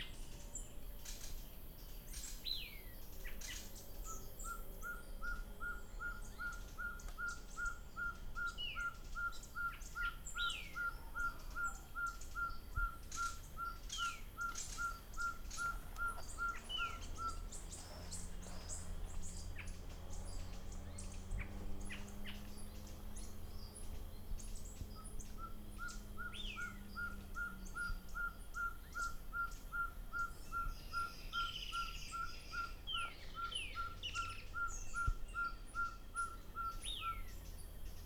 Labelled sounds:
Andean Pygmy Owl (Glaucidium jardinii)